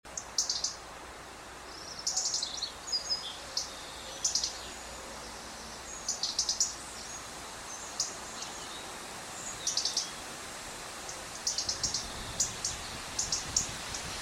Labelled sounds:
European Robin (Erithacus rubecula)
- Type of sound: call
- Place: Ancoradouro, Gondarém, Vila Nova de Cerveira, Viana do Castelo, Portugal
- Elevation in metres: 10
- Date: 2022-06-17 12:17